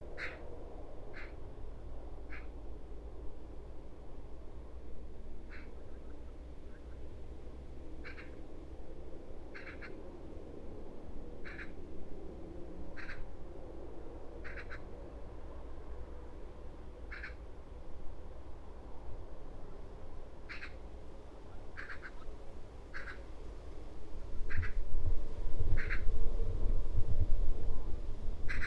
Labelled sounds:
Eurasian Magpie (Pica pica)
- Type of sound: call
- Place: Ülenurme, Ülenurme Parish, Tartu County, Estonia
- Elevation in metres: 30
- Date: 2014-03-28 14:00